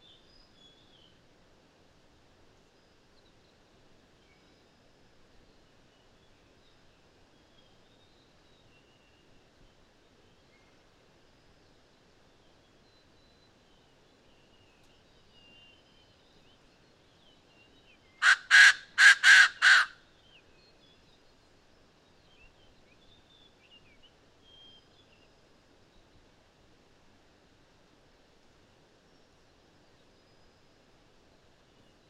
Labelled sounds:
Koklass Pheasant (Pucrasia macrolopha)
- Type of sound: song